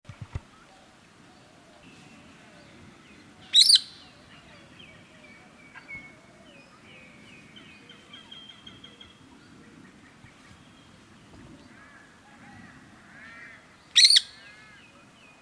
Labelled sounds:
Cuban Parakeet (Psittacara euops)
- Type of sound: call
- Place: Najasa, Camagüey, Cuba
- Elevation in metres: 100
- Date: 2015-04-17